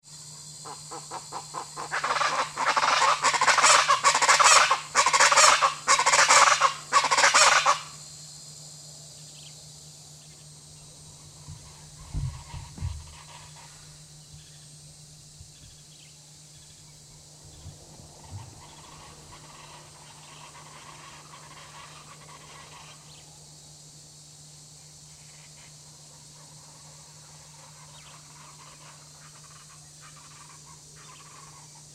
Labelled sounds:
West Mexican Chachalaca (Ortalis poliocephala)
- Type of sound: duet, song
- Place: Estacion biologica de Chamela, Jalisco, Mexico
- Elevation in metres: 90
- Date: 2010-07-22 11:30
- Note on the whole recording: Two birds duetting side by side in a wooded area; other birds duetting in the background. Filmed event